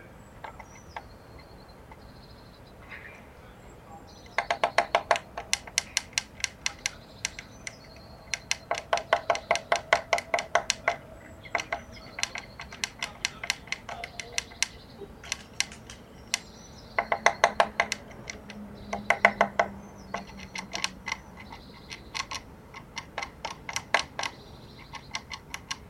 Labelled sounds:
Eurasian Blue Tit (Cyanistes caeruleus)
- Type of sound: Tapping